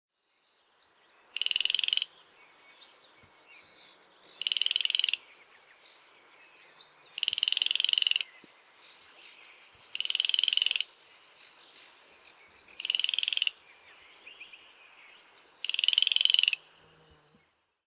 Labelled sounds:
Baillon's Crake (Zapornia pusilla)
- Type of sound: song
- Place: Kotilampi, Pohja-Lankila, Ruokolahti, Finland
- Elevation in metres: 100
- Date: 2010-06-24